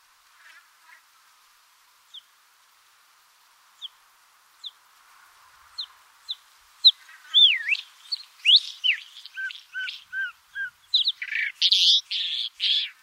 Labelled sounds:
Isabelline Wheatear (Oenanthe isabellina)
- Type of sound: song